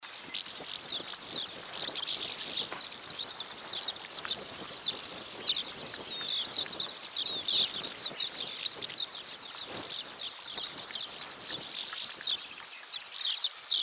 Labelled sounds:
Common House Martin (Delichon urbicum)
- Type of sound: call, flight call
- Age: adult
- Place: Monfragüe (near Serradilla), Cáceres, Extremadura, Spain
- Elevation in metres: 200
- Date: 2022-04-03 09:39
- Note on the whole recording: enormous colony in dam crossing the Tagus river